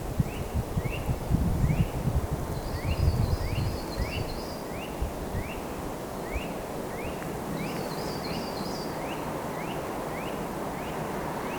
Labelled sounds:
Coal Tit (Periparus ater)
- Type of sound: song